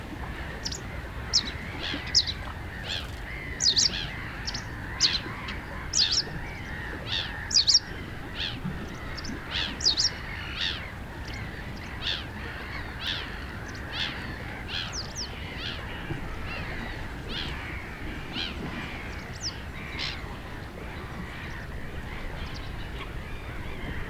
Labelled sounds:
White Wagtail (Motacilla alba)
- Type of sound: call, flight call
- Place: Rheindelta: Neuer Rhein Mündung, Lagune, Hard, Vorarlberg, Austria
- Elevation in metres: 400
- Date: 2021-03-12 09:00
- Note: "unattended" for a few minutes, but watching from a distance